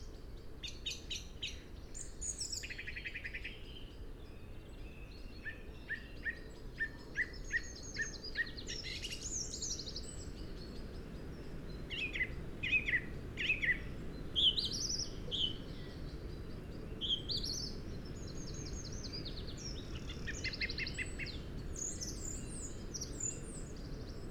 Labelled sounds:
Song Thrush (Turdus philomelos)
- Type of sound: song